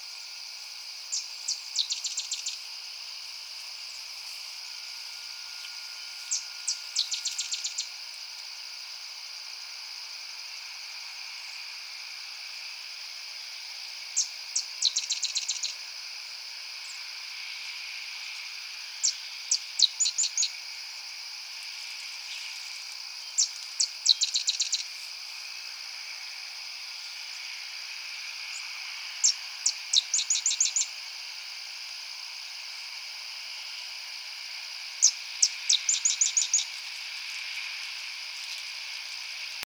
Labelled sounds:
Sedge Wren (Cistothorus stellaris)
- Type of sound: song